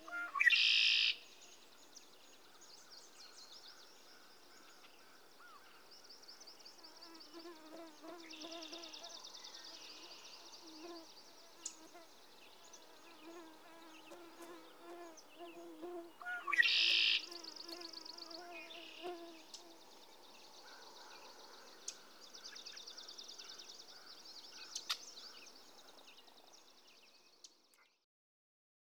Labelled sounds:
Red-winged Blackbird (Agelaius phoeniceus)